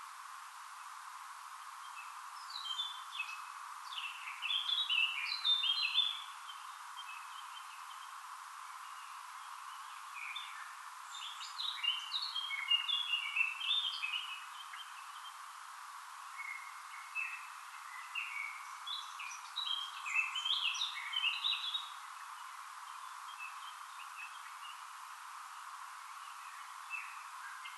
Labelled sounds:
Eurasian Blackcap (Sylvia atricapilla)
- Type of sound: song